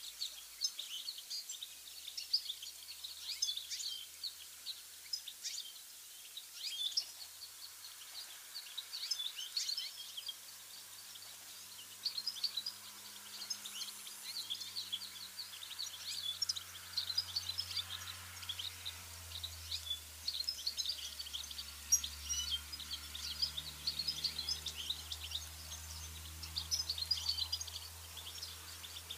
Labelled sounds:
European Goldfinch (Carduelis carduelis)